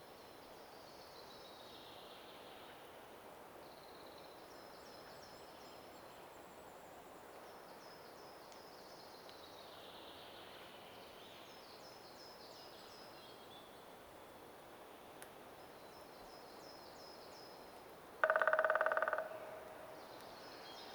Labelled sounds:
Black Woodpecker (Dryocopus martius)